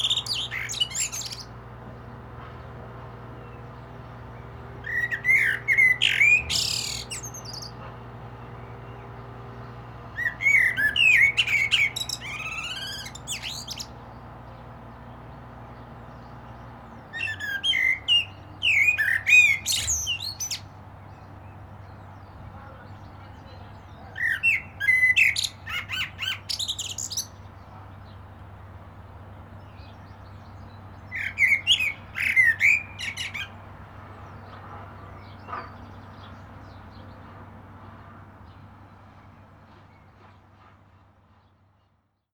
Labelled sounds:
Common Blackbird (Turdus merula)
- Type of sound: song